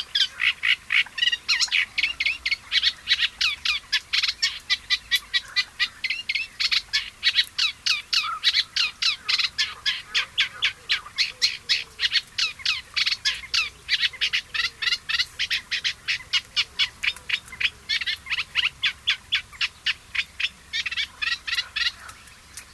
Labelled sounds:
Eurasian Reed Warbler (Acrocephalus scirpaceus)
- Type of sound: song